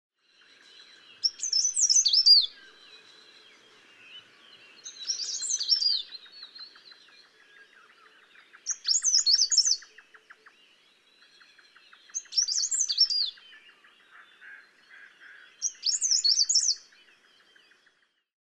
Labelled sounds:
Grey-hooded Warbler (Phylloscopus xanthoschistos)